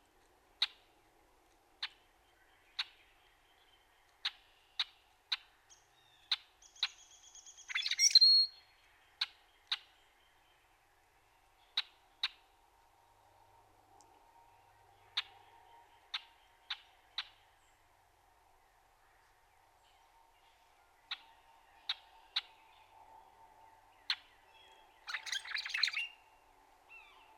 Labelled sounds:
Rusty Blackbird (Euphagus carolinus)
- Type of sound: call